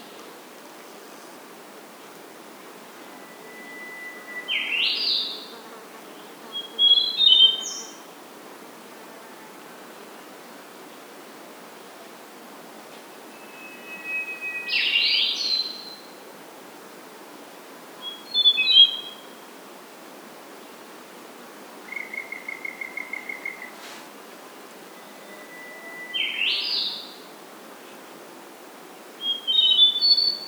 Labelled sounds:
White-tailed Robin (Myiomela leucura)
- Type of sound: song